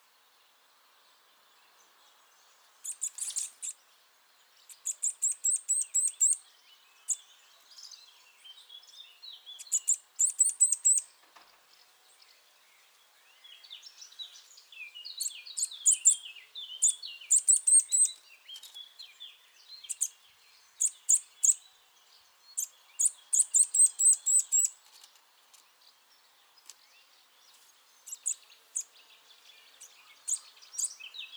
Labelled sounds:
Eurasian Nuthatch (Sitta europaea)
- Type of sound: begging call